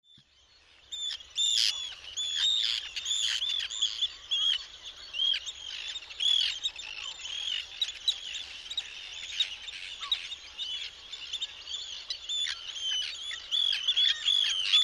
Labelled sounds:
Arctic Tern (Sterna paradisaea)
- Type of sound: call
- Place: Gotland Municipality, Gotland, Sweden
- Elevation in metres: 0
- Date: 2018-06-17 05:30
- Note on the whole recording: Birds at a colony calling, some in flight and some from the ground